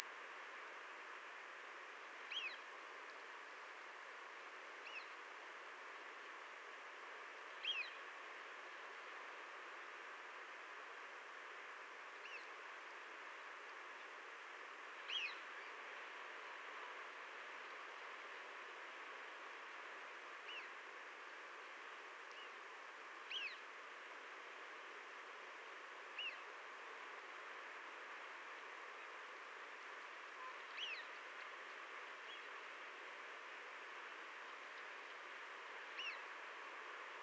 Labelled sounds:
Eurasian Wigeon (Mareca penelope)
- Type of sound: call
- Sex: male
- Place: Tacumshin Lake (East End), County Wexford, Ireland
- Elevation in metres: 0
- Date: 2024-03-16 05:30